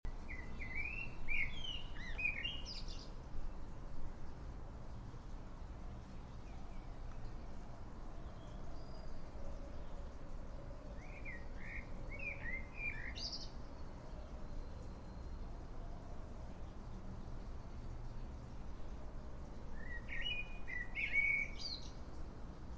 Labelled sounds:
Common Blackbird (Turdus merula)
- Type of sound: call, song
- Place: Norwich, Norfolk, England, United Kingdom
- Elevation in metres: 10
- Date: 2016-05-12 20:00
- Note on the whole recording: Same male as in XC317540 and XC317543